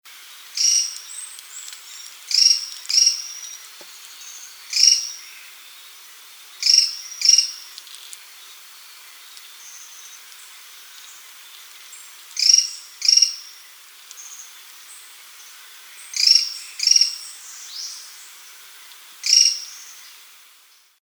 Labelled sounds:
Drab-breasted Bamboo Tyrant (Hemitriccus diops)
- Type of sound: call
- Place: Cruzília, Minas Gerais, Brazil
- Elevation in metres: 1200
- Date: 2011-07-11 07:15